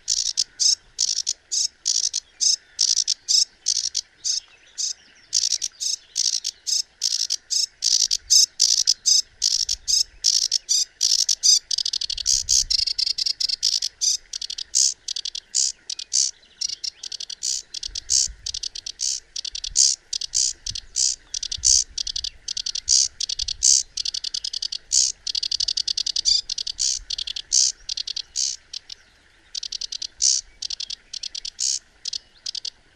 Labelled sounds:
Sedge Warbler (Acrocephalus schoenobaenus)
- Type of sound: song